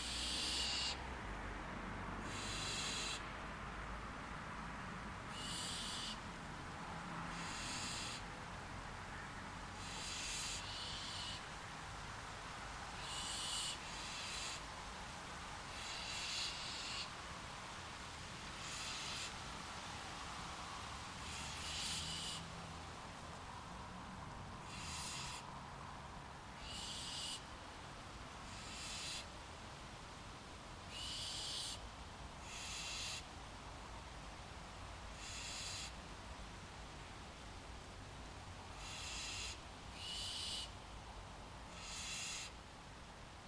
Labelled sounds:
Western Barn Owl (Tyto alba)